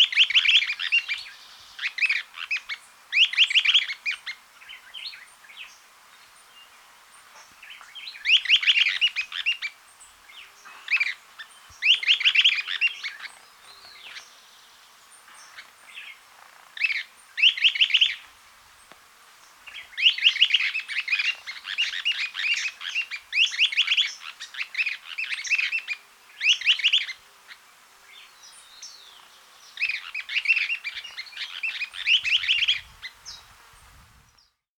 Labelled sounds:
Sooty-headed Tyrannulet (Phyllomyias griseiceps)
- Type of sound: song